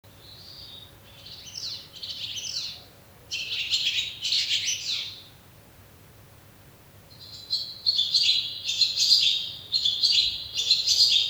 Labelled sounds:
Barn Swallow (Hirundo rustica)
- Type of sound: song
- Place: Paralimni, Ammochostos, Cyprus
- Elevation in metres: 30
- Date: 2018-03-03 04:30